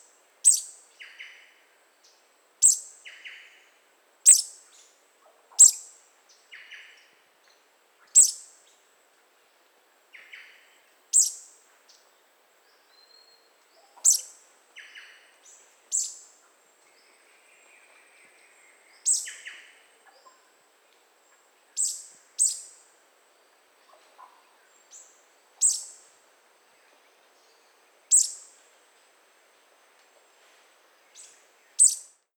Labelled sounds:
Yellow-margined Flatbill (Tolmomyias flavotectus)
- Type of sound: call
- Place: Achiote, Colón, Panama
- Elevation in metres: 10
- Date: 2019-02-13 10:30